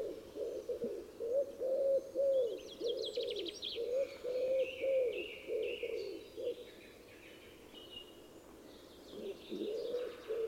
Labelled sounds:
Common Wood Pigeon (Columba palumbus)
- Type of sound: song